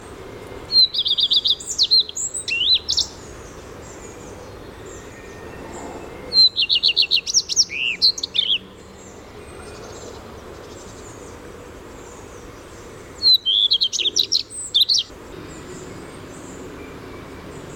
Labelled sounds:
Common Redstart (Phoenicurus phoenicurus)
- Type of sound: song
- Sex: male
- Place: Plan-les-Ouates, Geneva, Switzerland
- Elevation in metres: 400
- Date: 1995-05-25 06:30
- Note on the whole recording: son with imitations